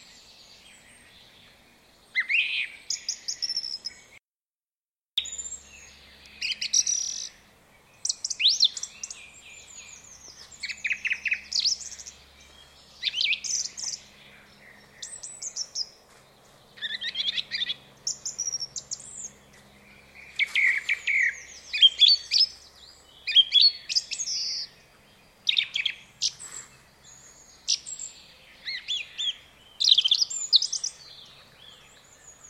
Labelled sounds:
Song Thrush (Turdus philomelos)
- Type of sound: song